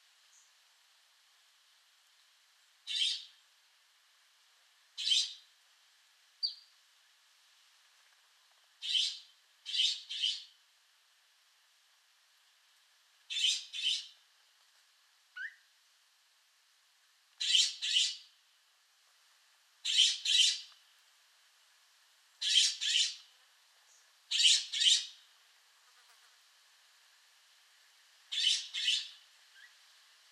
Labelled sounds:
Woodhouse's Scrub Jay (Aphelocoma woodhouseii)